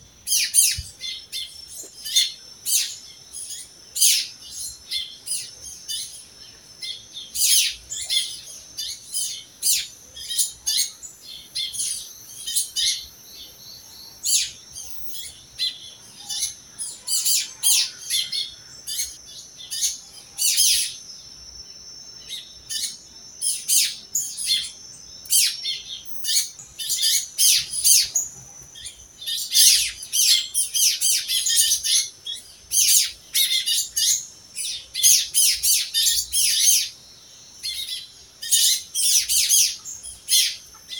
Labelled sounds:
Crimson-backed Tanager (Ramphocelus dimidiatus)
- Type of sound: call
- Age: juvenile
- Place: El Valle de Antón, Coclé Province, Panama
- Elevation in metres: 600
- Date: 2022-07-30 18:35
- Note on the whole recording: Two or three juveniles calling and following around one adult male and one adult female. The young ones were not being fed